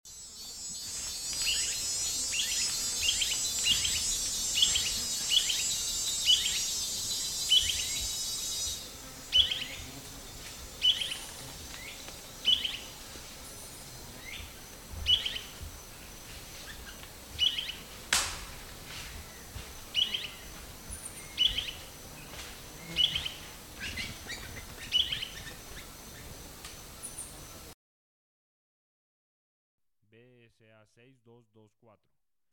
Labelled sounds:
Yellow-throated Flycatcher (Conopias parvus)
- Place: PNN Chiribiquete, cunaré- Amú, Colombia
- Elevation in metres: 350
- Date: 2001-01-02